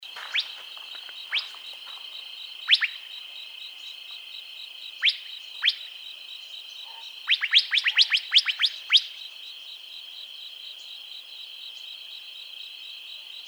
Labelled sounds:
Curve-billed Thrasher (Toxostoma curvirostre)
- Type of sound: call
- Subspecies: celsum
- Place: Portal, Arizona, United States
- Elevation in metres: 1400
- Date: 2012-09-25 18:38
- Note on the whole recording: 4th recording of this individual; evening calls including typical 3-note but also a number of 1-note and a long series of about 10 notes